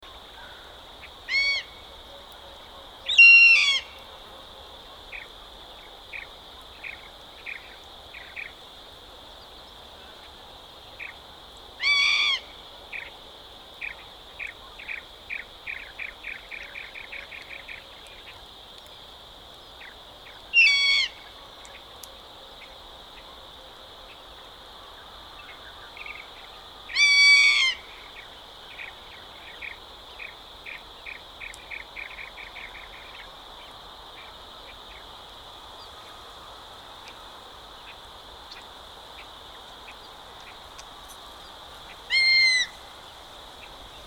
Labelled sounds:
Long-crested Eagle (Lophaetus occipitalis)
- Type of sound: call
- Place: Mwekera Dam, Copperbelt Province, Zambia
- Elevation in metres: 1200
- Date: 2023-09-10